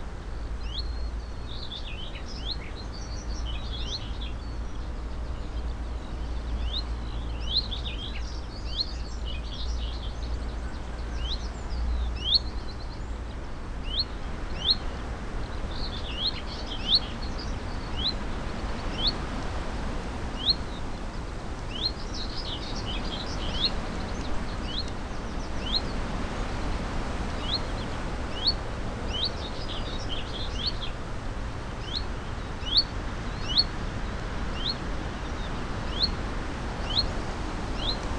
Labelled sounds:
Common Chiffchaff (Phylloscopus collybita)